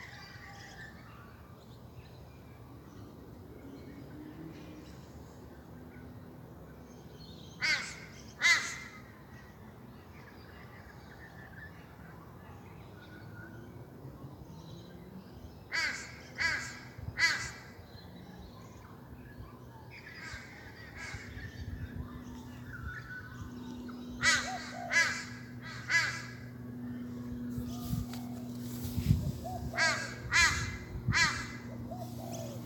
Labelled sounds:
Torresian Crow (Corvus orru)
- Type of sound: call